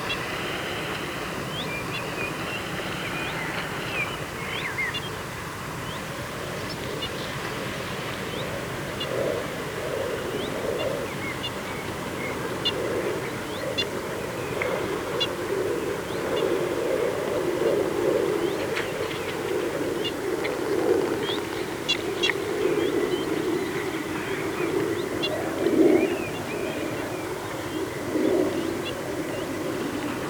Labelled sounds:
Corsican Finch (Carduelis corsicana)
- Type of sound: call, flight call
- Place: Rogliano, Haute-Corse, Corse, France
- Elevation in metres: 0
- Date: 2019-04-13 07:00